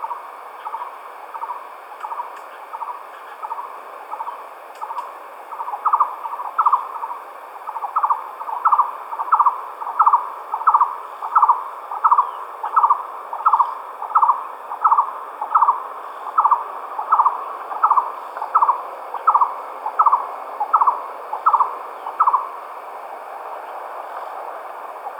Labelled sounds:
Blue-throated Barbet (Psilopogon asiaticus)
- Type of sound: song